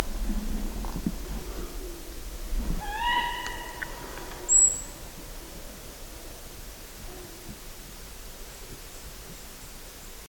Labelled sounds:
Boreal Owl (Aegolius funereus)
- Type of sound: alarm call
- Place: Nyköping Municipality, Södermanlands län, Sweden
- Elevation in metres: 90
- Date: 2021-01-01 07:30